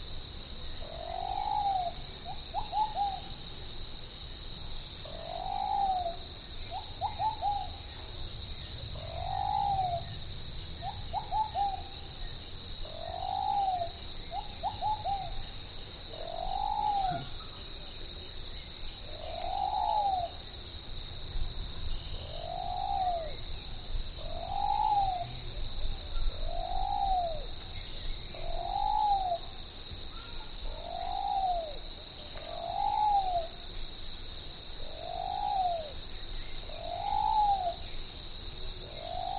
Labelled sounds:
Ruddy Pigeon (Patagioenas subvinacea)
- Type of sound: call?